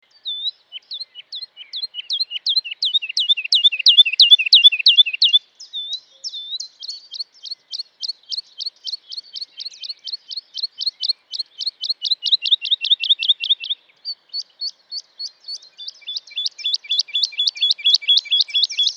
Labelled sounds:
Woodlark (Lullula arborea)
- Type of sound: song
- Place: Zwinbosjes, Knokke-Heist, West-Vlaanderen, Belgium
- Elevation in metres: 0
- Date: 2019-05-23
- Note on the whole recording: bird was singing while perched